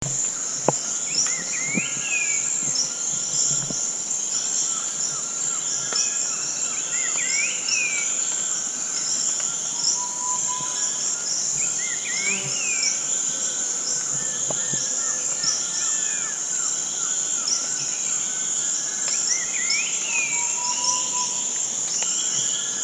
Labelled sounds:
Slate-colored Grosbeak (Saltator grossus)
- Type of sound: song
- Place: Cujubim, Rondônia, Brazil
- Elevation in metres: 110
- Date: 2014-11-07 08:30
- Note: FCF1224 - Fonoteca Casa da Floresta